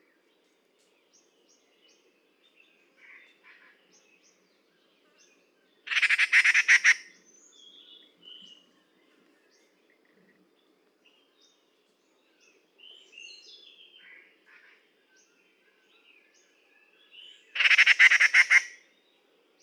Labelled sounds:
Grey Treepie (Dendrocitta formosae)
- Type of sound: call